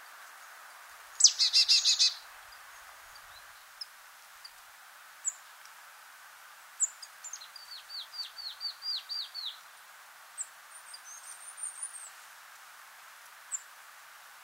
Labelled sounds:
Marsh Tit (Poecile palustris)
- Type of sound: call